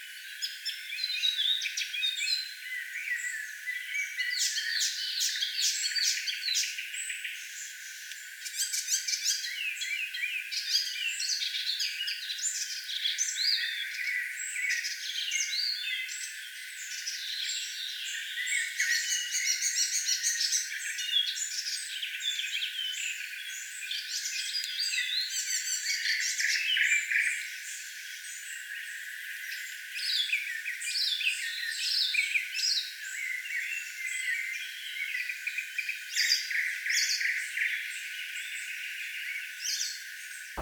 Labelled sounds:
Icterine Warbler (Hippolais icterina)
- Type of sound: song